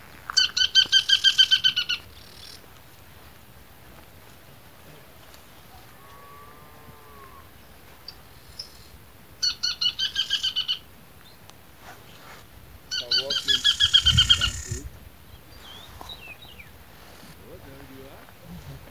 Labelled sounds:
Silvery-throated Spinetail (Synallaxis subpudica)
- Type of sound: song
- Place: Vía Chingaza, La Calera, Cundinamarca, Colombia
- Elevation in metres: 3200
- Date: 2020-01-16 06:30